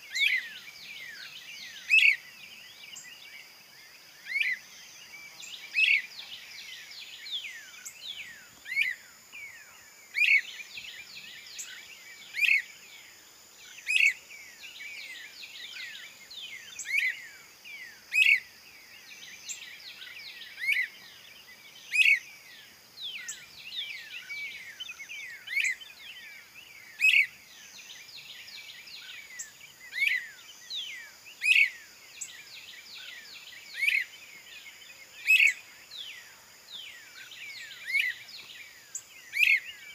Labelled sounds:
Great Crested Flycatcher (Myiarchus crinitus)
- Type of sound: dawn song